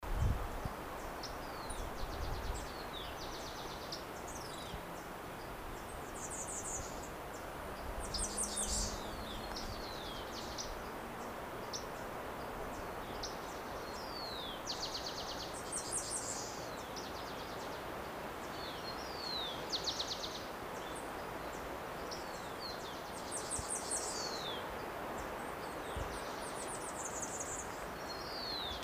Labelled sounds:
Peg-billed Finch (Acanthidops bairdi)
- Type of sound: song
- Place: Volcan Poas NP, Costa Rica
- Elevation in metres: 2400
- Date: 2012-03-11
- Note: bamboo seeding event in area, evidence of nesting